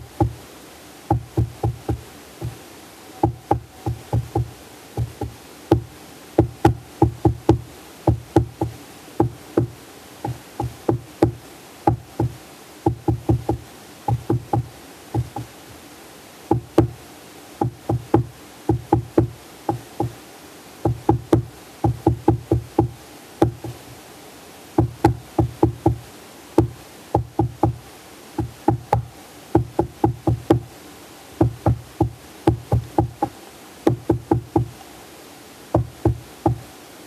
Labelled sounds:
Black Woodpecker (Dryocopus martius)
- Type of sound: drumming